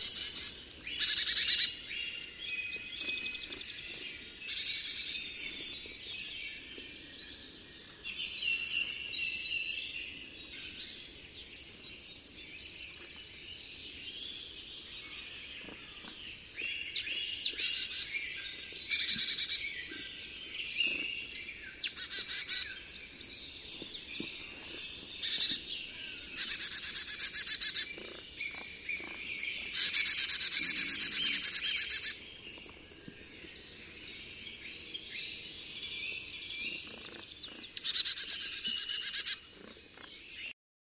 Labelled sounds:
Marsh Tit (Poecile palustris)
- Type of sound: song